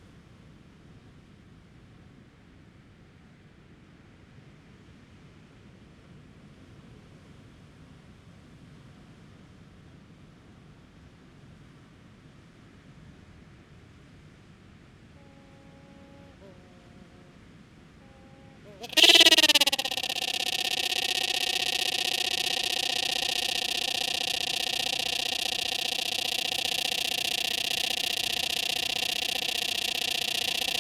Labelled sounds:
Grey Petrel (Procellaria cinerea)
- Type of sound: song